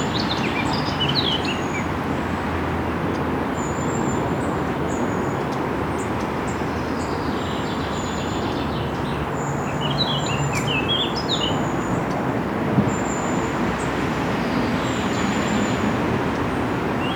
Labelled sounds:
Long-tailed Tit (Aegithalos caudatus)
- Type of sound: call